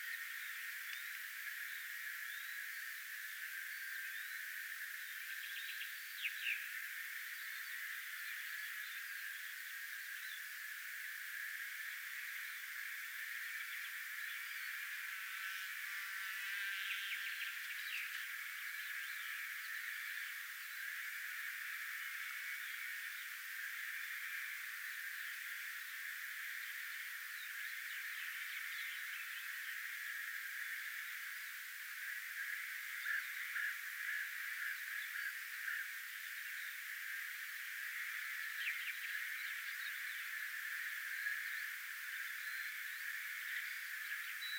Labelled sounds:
Eurasian Skylark (Alauda arvensis)
- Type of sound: flight call